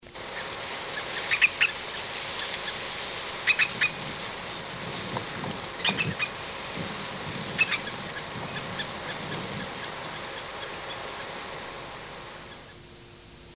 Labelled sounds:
White-tailed Jay (Cyanocorax mystacalis)
- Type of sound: call, calls of group
- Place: Peru Piura: Naupés, Peru
- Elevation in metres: 250
- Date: 1983-08-29